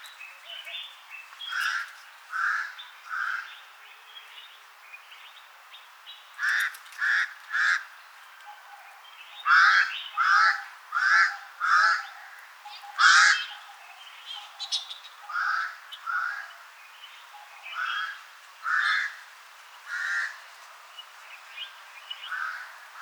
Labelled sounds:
Pied Crow (Corvus albus)